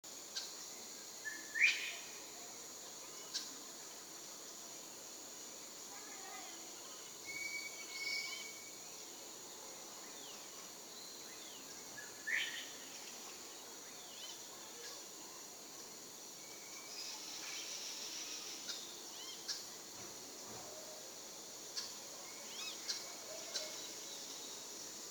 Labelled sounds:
Spot-bellied Bobwhite (Colinus leucopogon)
- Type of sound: call
- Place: Col. Santa Monica, San Pedro Sula, Cortés, Honduras
- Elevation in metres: 80
- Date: 2015-04-07 17:30